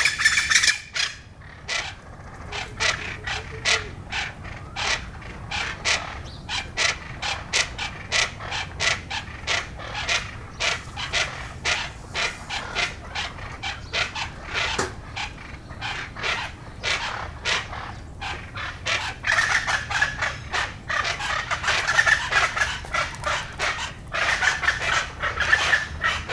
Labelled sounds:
Plain Chachalaca (Ortalis vetula)
- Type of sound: call